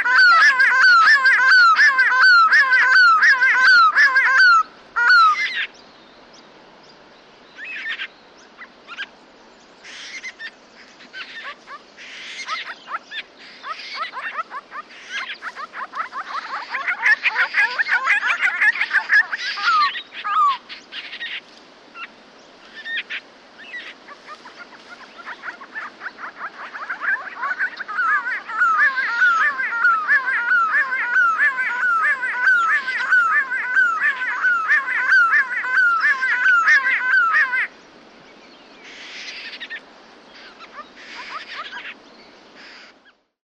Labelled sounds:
Grey-crowned Babbler (Pomatostomus temporalis)
- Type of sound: song